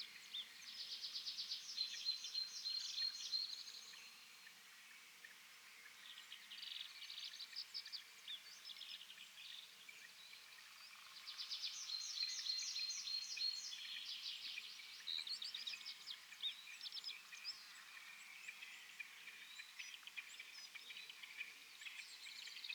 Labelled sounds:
Rock Partridge (Alectoris graeca)
- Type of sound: subsong